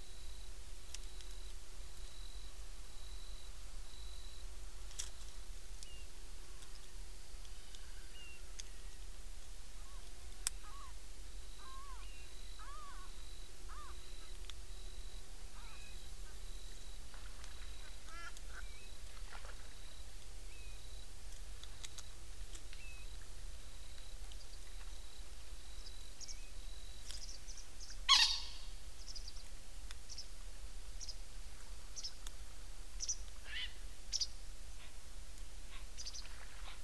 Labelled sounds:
Common Moorhen (Gallinula chloropus)
- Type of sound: call